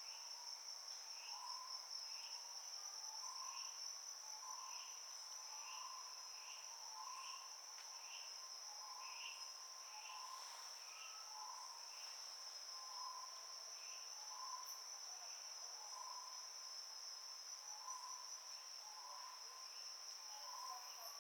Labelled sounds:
Starred Wood Quail (Odontophorus stellatus)
- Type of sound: song